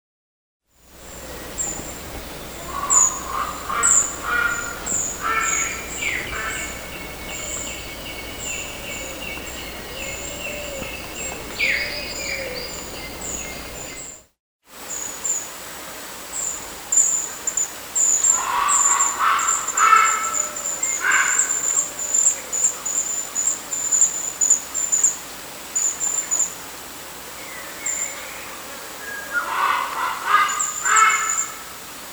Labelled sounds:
Papuan Dwarf Kingfisher (Ceyx solitarius)
- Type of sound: call, song
- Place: Brown River, Kairuku-Hiri, Central Province, Papua New Guinea
- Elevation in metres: 20
- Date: 1993-09-26 08:45